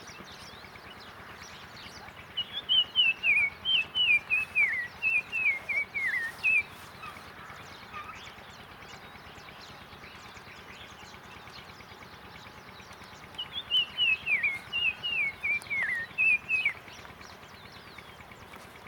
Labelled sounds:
Black-crowned Tchagra (Tchagra senegalus)
- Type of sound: song
- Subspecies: cucullatus
- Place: Imallalen, Province de Chtouka Ait Baha, Souss Massa, Morocco
- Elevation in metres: 10
- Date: 2022-03-02 09:00